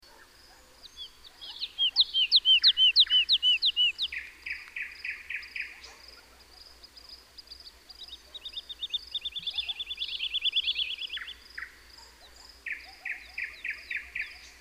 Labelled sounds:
Woodlark (Lullula arborea)
- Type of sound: song
- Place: Sielce, Poland
- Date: 2012-05-23 00:17
- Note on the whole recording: song night in the flight - about 120 m